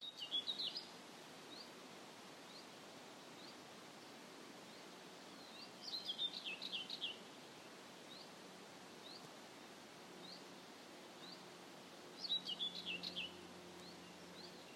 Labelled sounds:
Common Whitethroat (Curruca communis)
- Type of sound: song
- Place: Bayreuth (near Bindlach), Oberfranken, Bayern, Germany
- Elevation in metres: 400
- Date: 2018-05-21 14:00